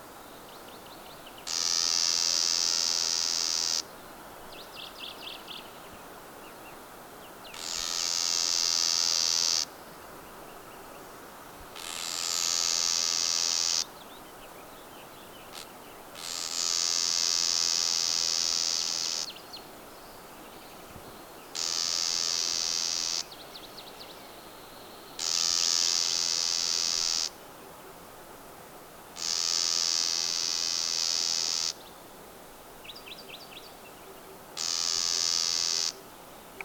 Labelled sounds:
Chinese Bush Warbler (Locustella tacsanowskia)
- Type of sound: song